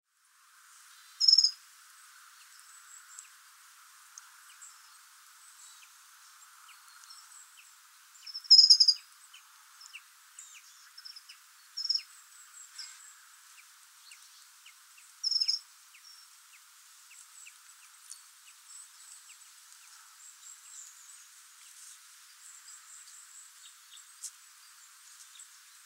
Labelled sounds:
Dunnock (Prunella modularis)
- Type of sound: call
- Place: Lümanda vald, Saaremaa, Estonia
- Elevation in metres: 0
- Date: 2017-09-24 07:57
- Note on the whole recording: Recorded from webcam Beaver (Kobras), Lümanda vald, Saaremaa, Estonia